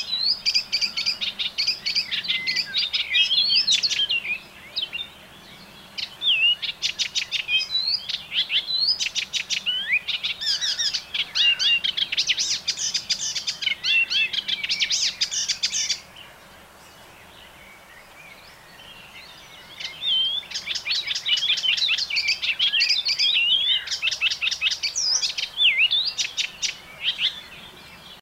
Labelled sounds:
Icterine Warbler (Hippolais icterina)
- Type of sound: song